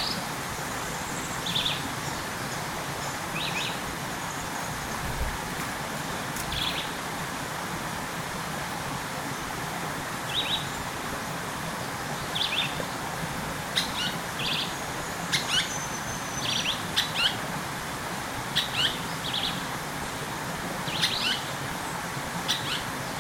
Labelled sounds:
White-eyed Foliage-gleaner (Automolus leucophthalmus)
- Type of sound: call